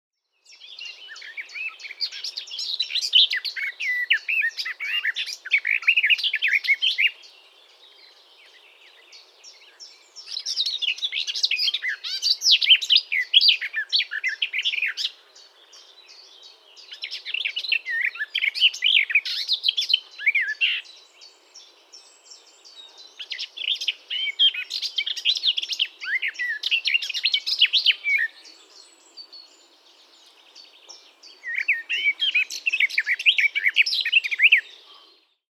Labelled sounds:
Garden Warbler (Sylvia borin)
- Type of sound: song
- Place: Fingringhoe Wick Nature Discovery Park, Essex, England, United Kingdom
- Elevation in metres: 20
- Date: 2022-05-06 09:30